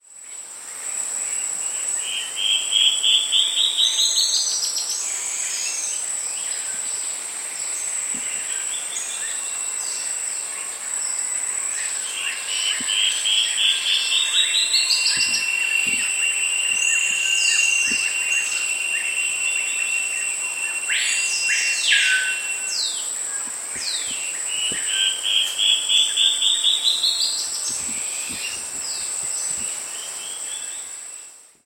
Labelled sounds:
Dusky-throated Antshrike (Thamnomanes ardesiacus)
- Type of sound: song
- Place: Km 19, road D6, Roura, French Guiana
- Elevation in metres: 220
- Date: 2019-08-22 16:30